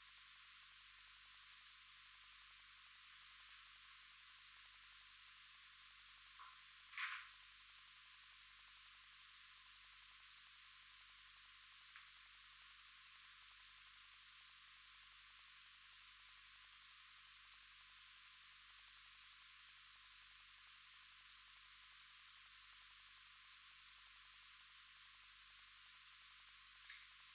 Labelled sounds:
Uromenus maroccanus
- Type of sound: calling song